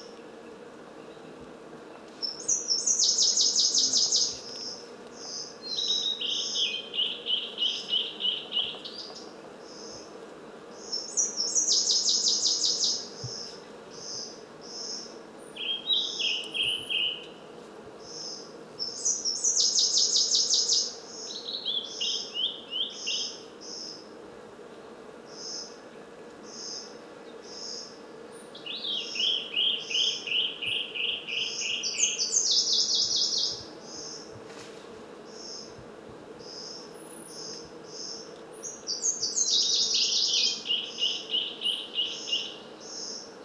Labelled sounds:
Blue-and-white Flycatcher (Cyanoptila cyanomelana)
- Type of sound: song